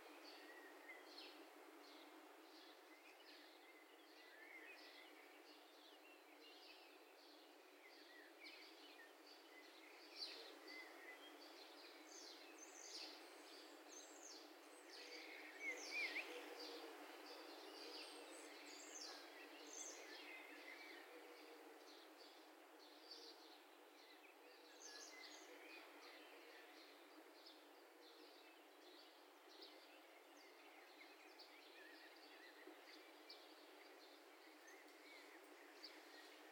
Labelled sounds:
House Sparrow (Passer domesticus)